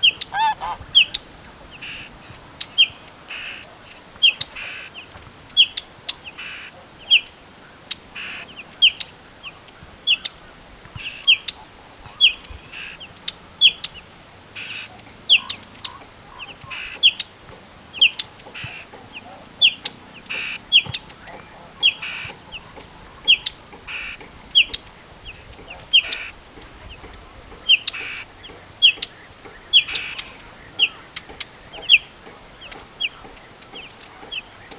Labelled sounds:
Whinchat (Saxicola rubetra)
- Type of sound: alarm call